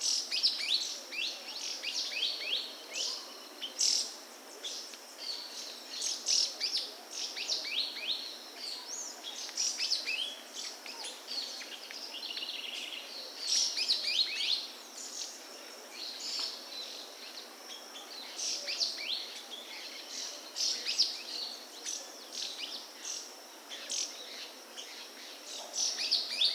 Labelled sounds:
Yellow-green Grosbeak (Caryothraustes canadensis)